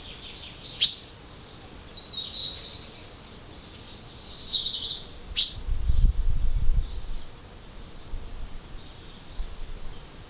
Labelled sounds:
Black Redstart (Phoenicurus ochruros)
- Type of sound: song